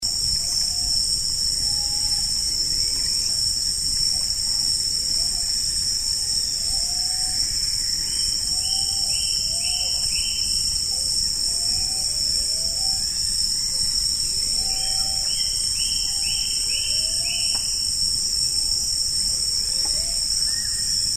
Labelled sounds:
Grey-cheeked Green Pigeon (Treron griseicauda)
- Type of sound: call
- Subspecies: griseicauda
- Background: Rusty-breasted Cuckoo (partial song)
- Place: Pulau Batudaka, Togian Islands, nr Unauna, Indonesia
- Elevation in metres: 80
- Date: 2011-06-22 08:00